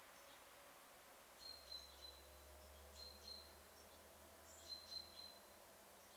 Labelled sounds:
Common Chaffinch (Fringilla coelebs)
- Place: Kreisfreie Stadt Erlangen (near Erlangen), Mittelfranken, Bayern, Germany
- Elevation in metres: 300
- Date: 2021-08-27 06:00
- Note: Thanks to Lisette for the ID help!